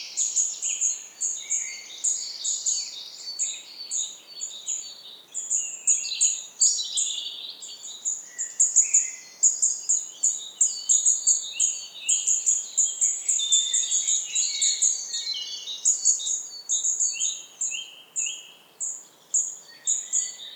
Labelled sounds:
Hawfinch (Coccothraustes coccothraustes)
- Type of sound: alarm call